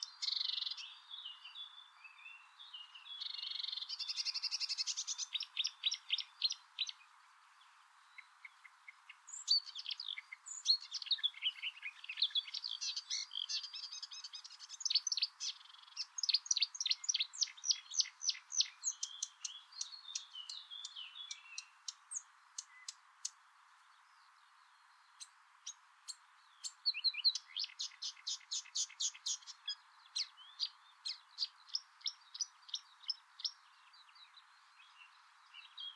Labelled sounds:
Marsh Warbler (Acrocephalus palustris)
- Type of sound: song